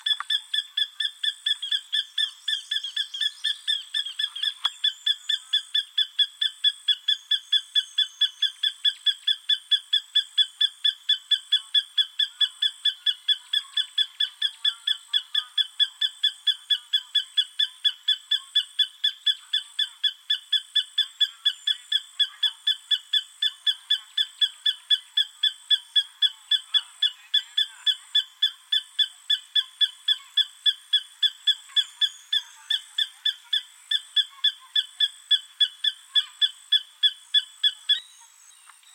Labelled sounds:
Madagascar Flufftail (Sarothrura insularis)
- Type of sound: call
- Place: Moramanga, Toamasina, Madagascar
- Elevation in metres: 1000
- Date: 2015-11-12 16:30